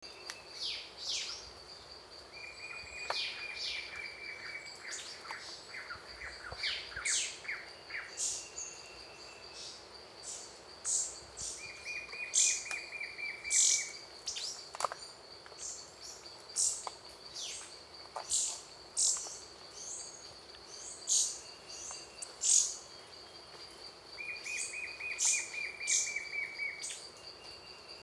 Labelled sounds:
Yellow-green Grosbeak (Caryothraustes canadensis)
- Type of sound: call
- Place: Dom Eliseu, Pará, Brazil
- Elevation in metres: 260
- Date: 2019-01-19 06:30